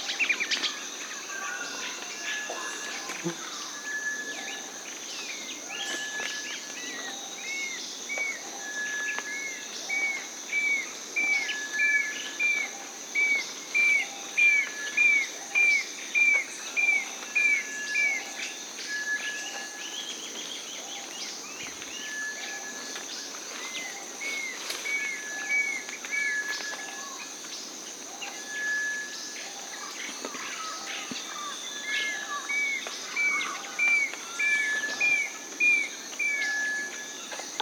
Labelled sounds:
Ihering's Antwren (Myrmotherula iheringi)